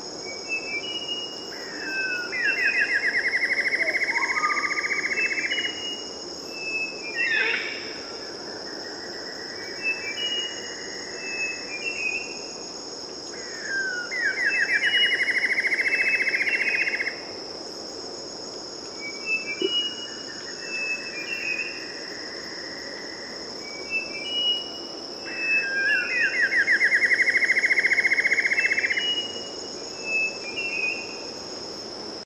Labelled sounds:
Common Paradise Kingfisher (Tanysiptera galatea)
- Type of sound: song